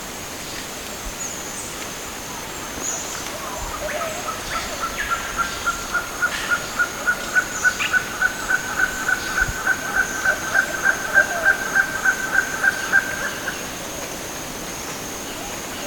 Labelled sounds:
Grey-headed Kite (Leptodon cayanensis)
- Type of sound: call
- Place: Atta Canopy Walkway Lodge, Guyana
- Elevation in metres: 90
- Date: 2016-01-26 07:00